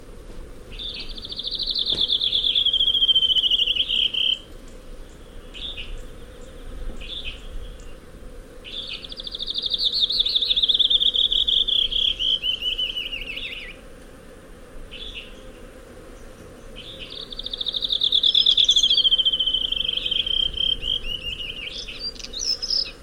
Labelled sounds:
Stripe-throated Jery (Neomixis striatigula)
- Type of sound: song
- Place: Bealanana, Bealanana, Mahajanga, Madagascar
- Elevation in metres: 1200
- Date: 2017-11-13 09:30